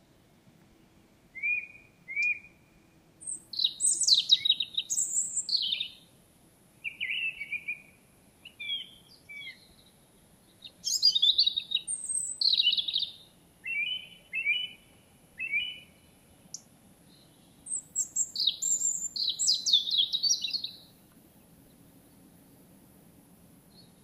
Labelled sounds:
European Robin (Erithacus rubecula)
- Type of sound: song